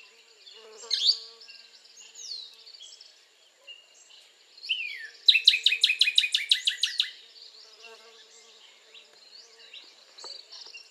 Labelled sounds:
Northern Cardinal (Cardinalis cardinalis)
- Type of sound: song